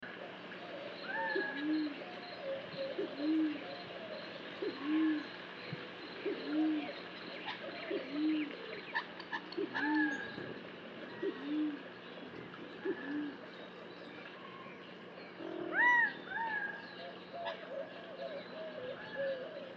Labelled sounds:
Band-tailed Pigeon (Patagioenas fasciata)
- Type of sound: call, song
- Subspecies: fasciata
- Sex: male
- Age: adult
- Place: Portal, Arizona, United States
- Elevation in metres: 1400
- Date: 2022-06-03 07:44
- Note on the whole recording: one of many present, singing from high in a cottonwood tree followed by some low growl calls; interval shortened at 1:19 for soft song and cooing